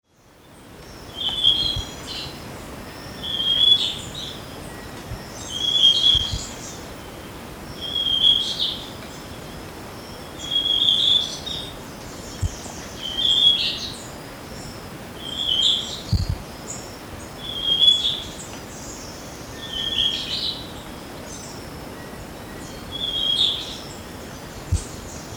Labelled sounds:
Glossy-black Thrush (Turdus serranus)
- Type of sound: song
- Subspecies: fuscobrunneus
- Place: Carchi: Chilma, Ecuador
- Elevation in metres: 2220
- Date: 2002-02-28 15:35